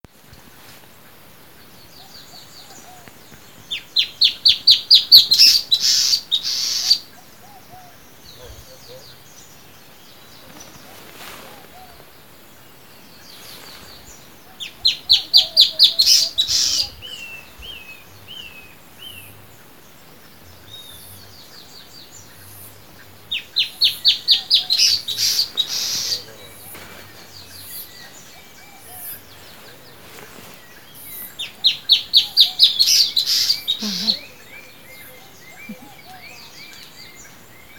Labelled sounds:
East Andean Antbird (Drymophila caudata)
- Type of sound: song
- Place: Zona Amortiguación PNN Cueva de los Guacharos, El Diviso, Acevedo, Huila, Colombia
- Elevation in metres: 1800
- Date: 2019-11-10 06:25